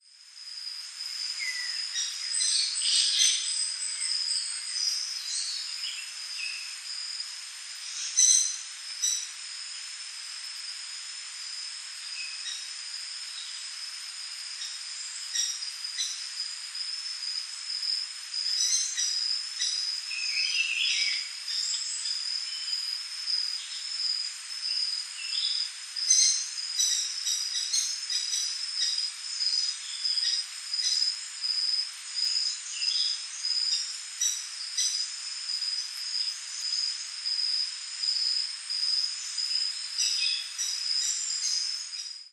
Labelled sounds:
Maroon Woodpecker (Blythipicus rubiginosus)
- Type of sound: call
- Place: Khura Buri, Phang-nga, Thailand
- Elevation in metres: 360
- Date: 2012-11-28 08:00